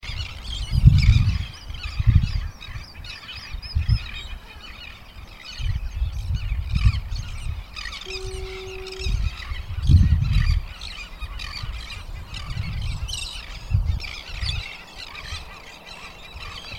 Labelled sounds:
Elegant Tern (Thalasseus elegans)
- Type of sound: call
- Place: Half Moon Bay, San Mateo County, California, United States
- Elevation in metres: 10
- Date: 2017-08-10 08:00
- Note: hundreds of Elegant Terns on jetty